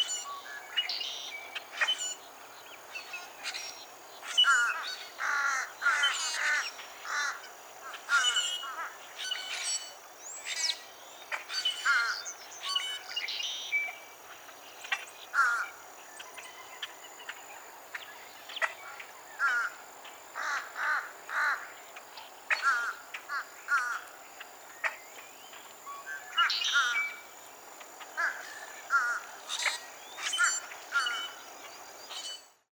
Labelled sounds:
Fish Crow (Corvus ossifragus)
- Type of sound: flight call